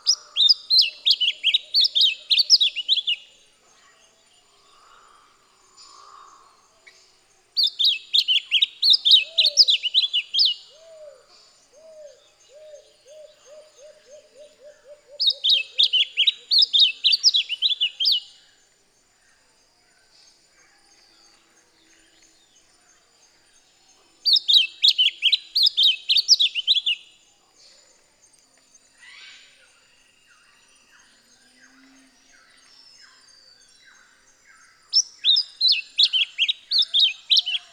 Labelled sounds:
Golden-bellied Flyrobin (Microeca hemixantha)
- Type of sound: song